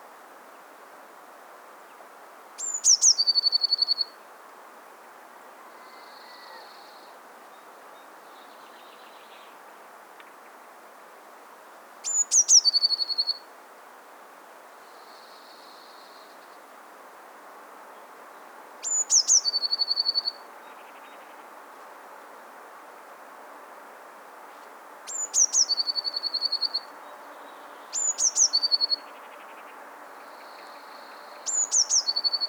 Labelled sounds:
Eurasian Blue Tit (Cyanistes caeruleus)